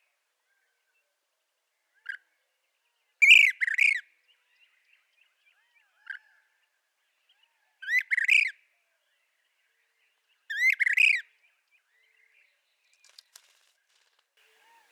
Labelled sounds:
Brown-crested Flycatcher (Myiarchus tyrannulus)
- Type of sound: dawn song